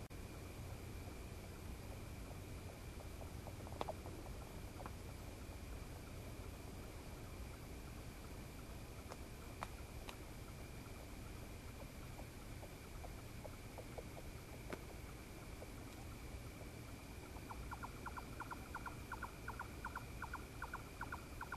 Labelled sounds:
Red-necked Nightjar (Caprimulgus ruficollis)